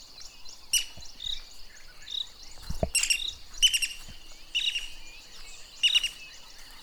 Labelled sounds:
White-crowned Lapwing (Vanellus albiceps)
- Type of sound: flight call
- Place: Maruleng, Mopani, Limpopo, South Africa
- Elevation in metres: 360
- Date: 2017-11-24 06:00